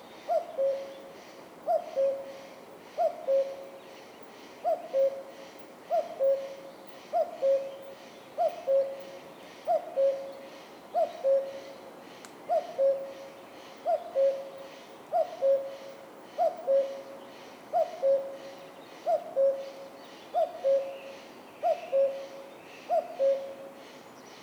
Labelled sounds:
Common Cuckoo (Cuculus canorus)
- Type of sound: song